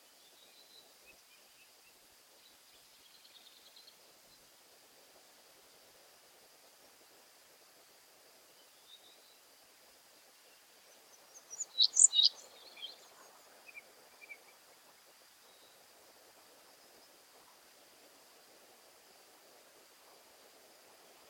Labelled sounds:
Semicollared Flycatcher (Ficedula semitorquata)
- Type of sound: song